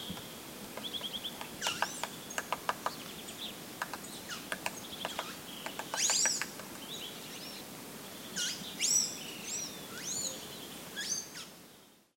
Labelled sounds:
Ecuadorian Piculet (Picumnus sclateri)
- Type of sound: drum